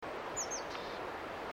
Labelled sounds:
Sichuan Tit (Poecile weigoldicus)
- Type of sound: call
- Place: Shuamalakou, Sichuan, China
- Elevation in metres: 3260
- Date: 2010-05-07 11:00